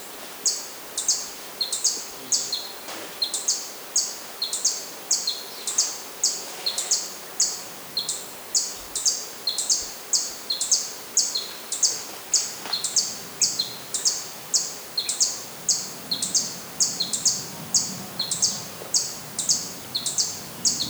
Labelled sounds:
Mexican Violetear (Colibri thalassinus)
- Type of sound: song